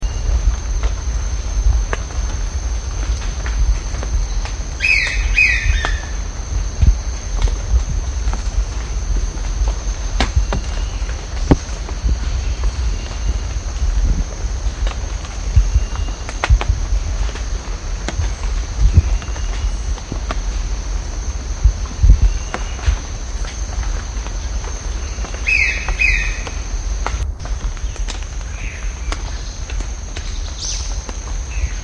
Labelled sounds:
Brownish Twistwing (Cnipodectes subbrunneus)
- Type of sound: alarm call, song
- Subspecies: minor
- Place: Tiputini Biodiversity Station, Napo, Ecuador
- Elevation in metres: 240
- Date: 1999-08-11 09:00
- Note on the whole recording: at antswarm also Dusky-throated antshrike